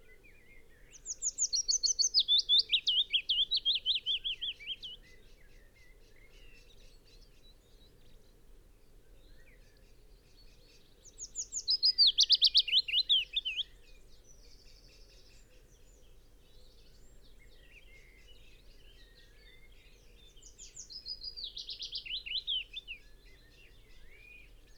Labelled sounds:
Willow Warbler (Phylloscopus trochilus)
- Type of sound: song